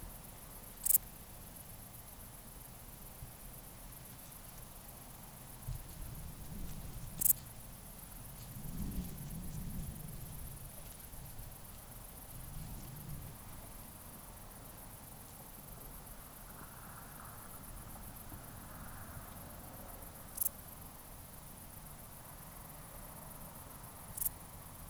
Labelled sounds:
Dark Bush-cricket (Pholidoptera griseoaptera)
- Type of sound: calling song
- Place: Bretagne, Crozon, E. Bouis, France
- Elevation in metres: 25
- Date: 1992-07-28 23:00